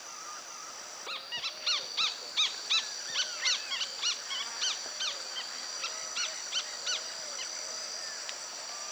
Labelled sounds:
Yellow-billed Tern (Sternula superciliaris)
- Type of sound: flight call
- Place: Rio Guaporé, Costa Marques, Rondônia, Brazil
- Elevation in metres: 130
- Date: 2001-11-29 17:00